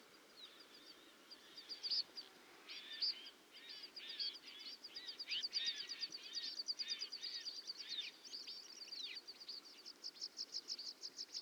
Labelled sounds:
White-winged Snowfinch (Montifringilla nivalis)
- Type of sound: flight call
- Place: Le Reposoir, Haute-Savoie, Auvergne-Rhône-Alpes, France
- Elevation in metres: 2100
- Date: 2020-06-08 7:00